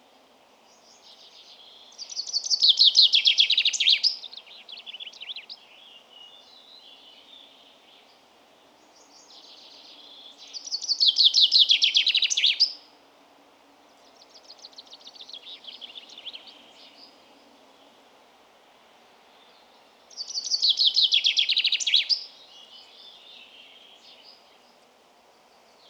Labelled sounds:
Common Chaffinch (Fringilla coelebs)
- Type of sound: song